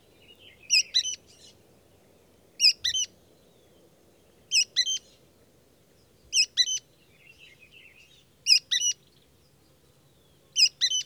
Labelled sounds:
Sooty-fronted Spinetail (Synallaxis frontalis)
- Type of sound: song